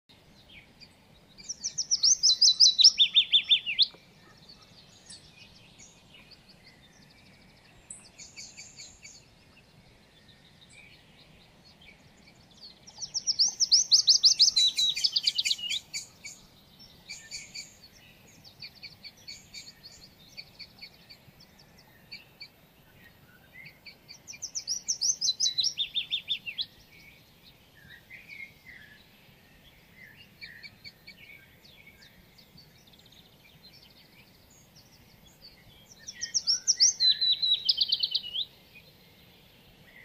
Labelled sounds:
Willow Warbler (Phylloscopus trochilus)
- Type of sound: song
- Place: Oder-Spree (near Spreenhagen), Brandenburg, Germany
- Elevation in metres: 40
- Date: 2018-04-22 05:30